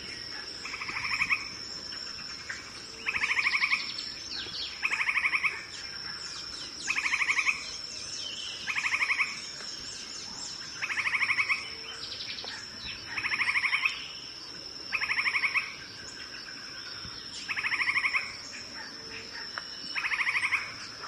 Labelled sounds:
White-crowned Tapaculo (Scytalopus atratus)
- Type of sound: song